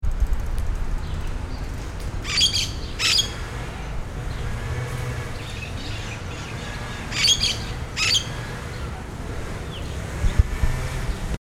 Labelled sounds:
Blue-headed Parrot (Pionus menstruus)
- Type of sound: song
- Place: Iporá, State of Goiás, Brazil
- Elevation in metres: 600
- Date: 2019-07-05 08:07
- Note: In a square with Erika C. Soares Valadão (UEG/PPGAS Morrinhos) and Gabriela C. Marçal Franco